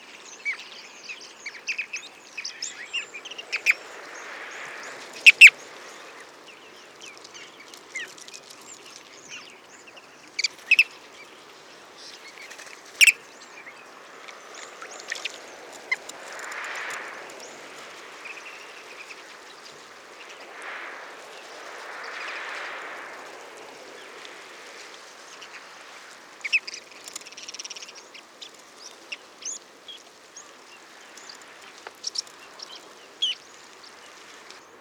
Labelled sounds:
Ruddy Turnstone (Arenaria interpres)
- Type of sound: call, flight call
- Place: Île-de-Sein, Finistère, Bretagne, France
- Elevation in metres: 0
- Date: 2020-09-07 08:00